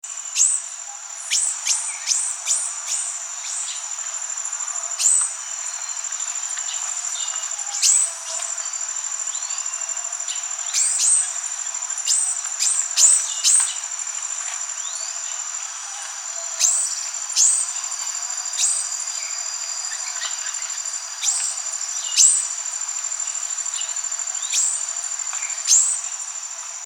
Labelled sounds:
Golden-chested Tanager (Bangsia rothschildi)
- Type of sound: call
- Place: Lower Valle de Anchicaya, off Valle del Cauca, Colombia
- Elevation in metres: 600
- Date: 2017-09-17 08:25
- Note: Three or so birds in vicinity, one well-recorded. Call is the somewhat drawn-out and metallic, "whish." This appears to be the first recording of GcT for Colombia, if the XC map is correct